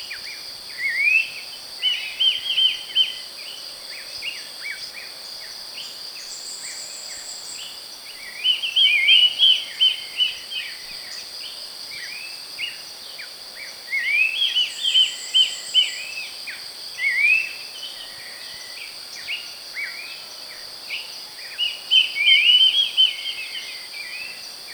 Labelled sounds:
Horsfield's Babbler (Malacocincla sepiaria)